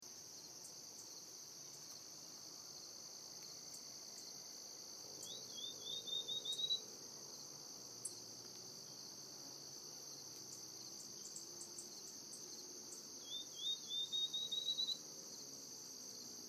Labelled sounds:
Field Sparrow (Spizella pusilla)
- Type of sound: song
- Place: Tama (near Burlington), Des Moines, Iowa, United States
- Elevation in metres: 220
- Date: 2015-08-28 09:30
- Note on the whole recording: About 10ft from me in a dense hedgerow